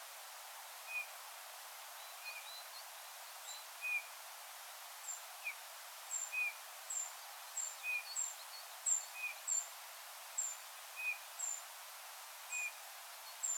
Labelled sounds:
Eurasian Bullfinch (Pyrrhula pyrrhula)
- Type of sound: call